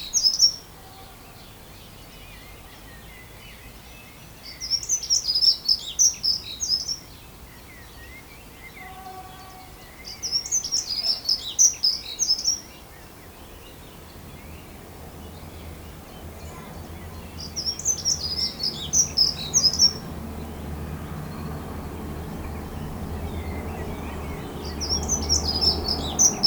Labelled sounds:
Dunnock (Prunella modularis)
- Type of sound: song